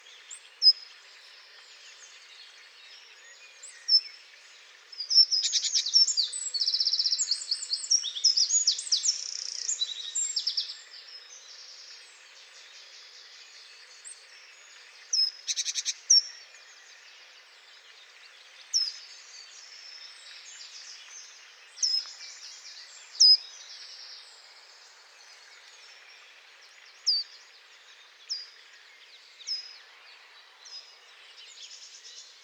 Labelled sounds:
Marsh Warbler (Acrocephalus palustris)
- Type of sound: mimicry/imitation, song
- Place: Gif-sur-Yvette, Essonne, Île-de-France, France
- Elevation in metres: 60
- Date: 2020-05-22 06:00